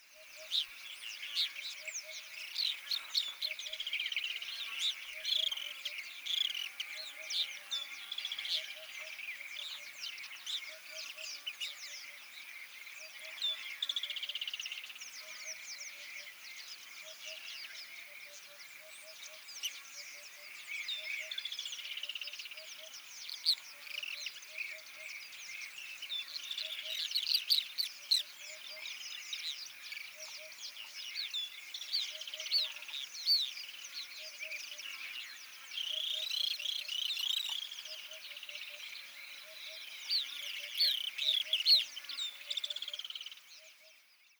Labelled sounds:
Horus Swift (Apus horus)
- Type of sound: call
- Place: Gamadji Sare, Podor, Senegal
- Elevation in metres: 10
- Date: 2018-10-05 08:45